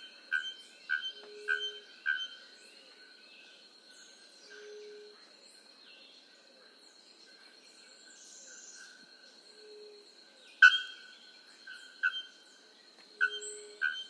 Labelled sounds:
Bare-throated Bellbird (Procnias nudicollis)
- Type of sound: song